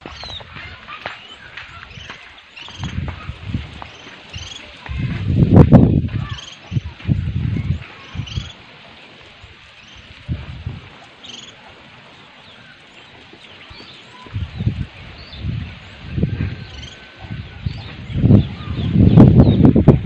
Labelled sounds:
Pale White-eye (Zosterops flavilateralis)
- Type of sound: call
- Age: adult
- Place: Mandegee farm, oloitoktok, Kenya
- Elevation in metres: 1500
- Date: 2021-10-10 15:30
- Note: two call types from an individual on top of a small tree